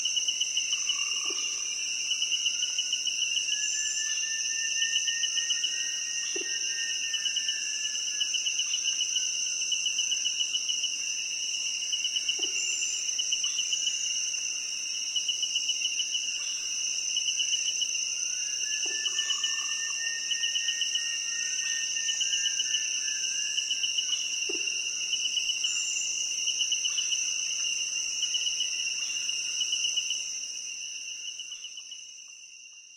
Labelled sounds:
African Pitta (Pitta angolensis)
- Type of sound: call
- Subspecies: pulih
- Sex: male
- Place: Parc National de la Forêt de Taï, Ivory Coast
- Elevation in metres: 130
- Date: 2018-04-16 06:00
- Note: The 'fffffrrrt' sounds on the recording, which are the displaying pitta (rapid wing-flapping?), were detected from XC419773 by Michael Mills of Go-away-birding. Recording made before dawn, but, as Michael puts it, pittas quite often start displaying when it is still dark. Many thanks to Michael for this cute contribution!